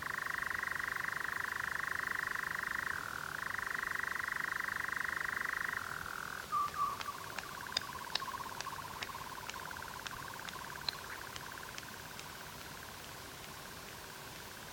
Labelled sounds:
European Nightjar (Caprimulgus europaeus)
- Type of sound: song